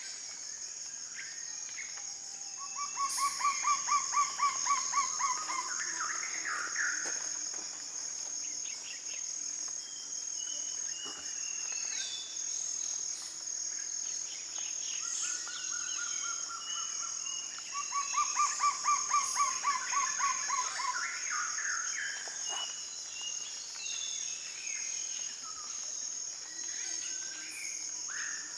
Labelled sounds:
Diard's Trogon (Harpactes diardii)
- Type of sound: song
- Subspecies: diardii
- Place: My Nature Resort, Sepilok, Malaysia
- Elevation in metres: 40
- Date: 2018-02-18 07:00